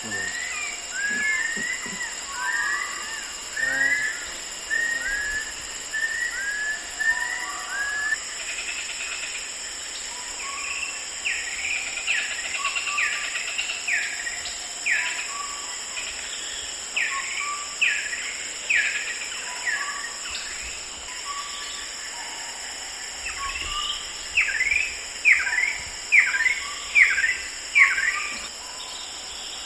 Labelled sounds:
Rufous-collared Kingfisher (Actenoides concretus)
- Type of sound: call, song
- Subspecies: borneanus
- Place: Paya Maga, Sarawak, Borneo, Malaysia
- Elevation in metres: 1200
- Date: 2014-11-01 09:00